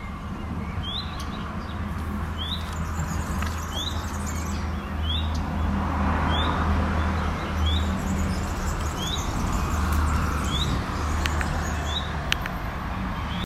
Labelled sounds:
Common Redstart (Phoenicurus phoenicurus)
- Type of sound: call